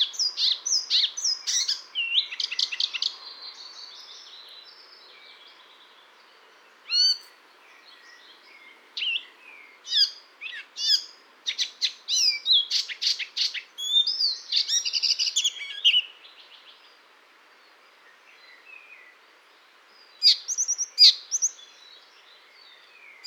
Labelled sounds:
Icterine Warbler (Hippolais icterina)
- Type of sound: song